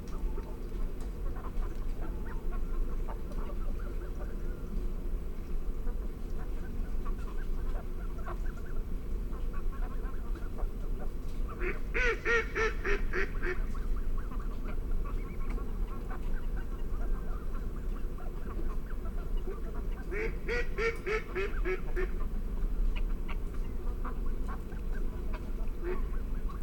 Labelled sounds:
Greylag Goose (Anser anser)
- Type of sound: call